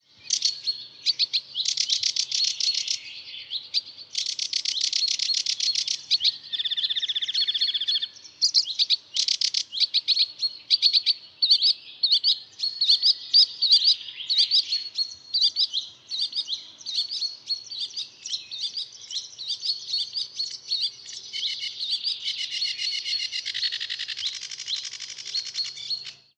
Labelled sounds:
Sedge Warbler (Acrocephalus schoenobaenus)
- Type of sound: song
- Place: Brånsjön, Vännäs, Västerbotten County, Sweden
- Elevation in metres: 70
- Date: 2021-06-09 07:00